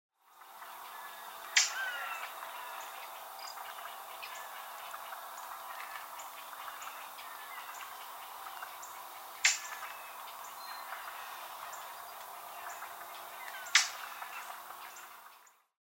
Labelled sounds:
Brown Thrasher (Toxostoma rufum)
- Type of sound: call
- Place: Flamingo Campground, Everglades National Park, Florida, United States
- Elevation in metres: 0
- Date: 2014-01-26 07:01
- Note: not seen, deep in heavy bushes and vines on edge of campground